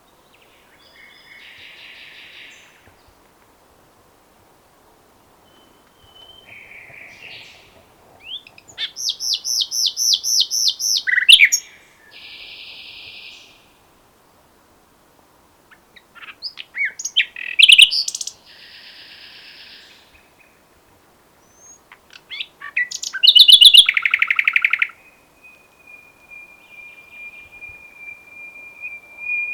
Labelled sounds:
Common Nightingale (Luscinia megarhynchos)
- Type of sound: song